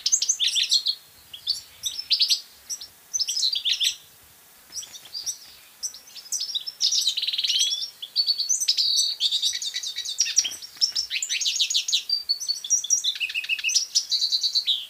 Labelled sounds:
Lawrence's Goldfinch (Spinus lawrencei)
- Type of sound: song
- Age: adult
- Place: La Gloria Rd, San Benito County, California, United States
- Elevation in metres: 500
- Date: 2022-04-01 10:00
- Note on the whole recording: three interacting, some of the singing in flight, at least two males